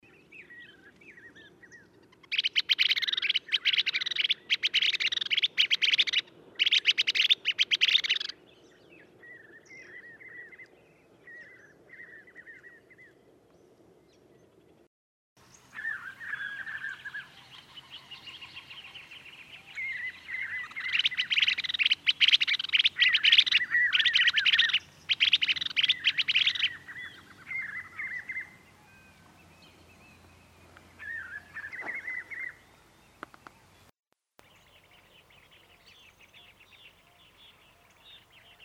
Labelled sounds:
Greater Wagtail-Tyrant (Stigmatura budytoides)
- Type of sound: song in duet
- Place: Lagoa Grande, Pernambuco State, Brazil
- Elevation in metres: 400
- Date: 2001-11-17 06:00
- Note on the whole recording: degraded caatinga - first cut natural, second and third after playback